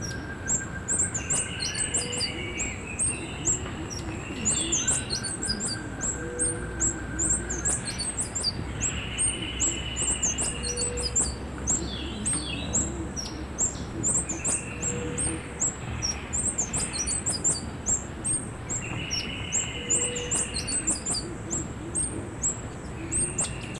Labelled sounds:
Stripe-throated Hermit (Phaethornis striigularis)
- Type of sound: song